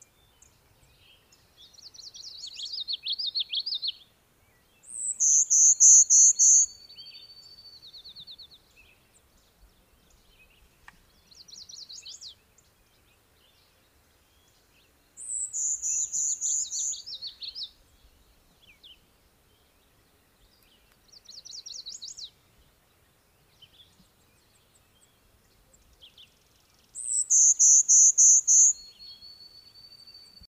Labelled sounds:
Golden-winged Warbler (Vermivora chrysoptera)
- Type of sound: song